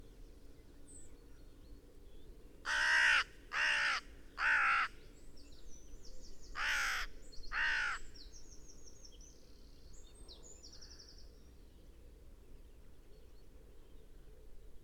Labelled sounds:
Carrion Crow (Corvus corone)
- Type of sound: call
- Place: Ryedale District (near West Heslerton), North Yorkshire, England, United Kingdom
- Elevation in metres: 170
- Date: 2016-07-07 05:13